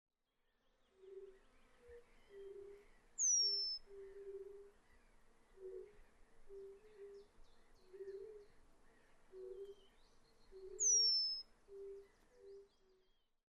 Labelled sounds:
Eurasian Penduline Tit (Remiz pendulinus)
- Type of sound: call
- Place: Dojlidy Ponds, Białystok, Podlaskie Voivodeship, Poland
- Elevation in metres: 140
- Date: 2016-05-02 10:30